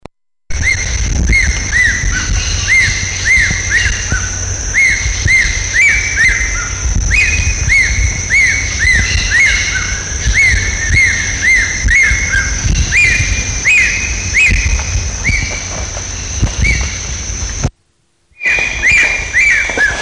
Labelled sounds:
Ornate Hawk-Eagle (Spizaetus ornatus)
- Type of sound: Adult Song
- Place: Manu Wildlife Centre, Madre de Dios, Peru
- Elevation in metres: 320
- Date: 2007-09-26